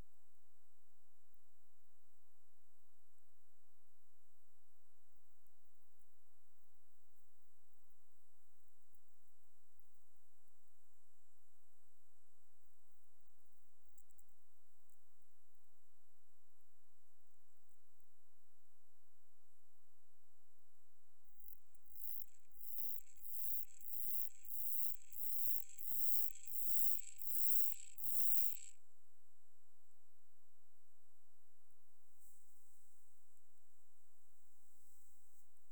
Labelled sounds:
Mottled Grasshopper (Myrmeleotettix maculatus)
- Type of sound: calling song
- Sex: male
- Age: adult
- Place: Otterlo, De zanding, Netherlands
- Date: 2018-09-14 12:51